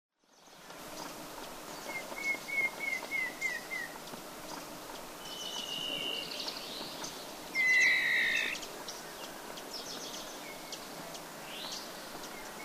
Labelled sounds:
Ocellated Quail (Cyrtonyx ocellatus)
- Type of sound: call
- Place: Chiabal, Huehuetenango, Guatemala
- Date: 2024-02-16 16:00
- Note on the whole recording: Calls of a female and 3 males calling at different pitch